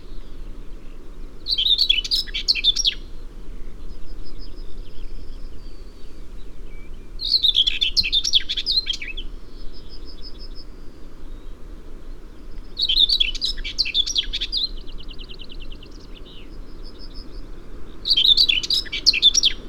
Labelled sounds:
Common Whitethroat (Curruca communis)
- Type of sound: call